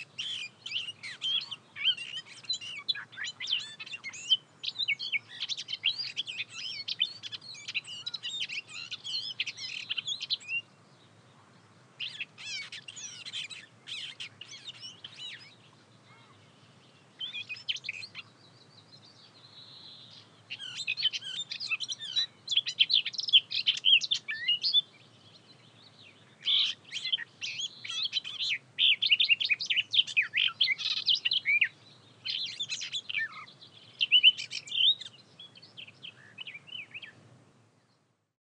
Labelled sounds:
Garden Warbler (Sylvia borin)
- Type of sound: song